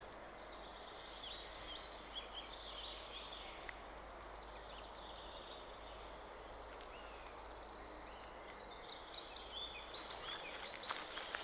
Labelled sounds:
Wood Warbler (Phylloscopus sibilatrix)
- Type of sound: song
- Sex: male
- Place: Zvenigovsky District, Mari El Republic, Russian Federation
- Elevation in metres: 60
- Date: 2013-05-09 09:00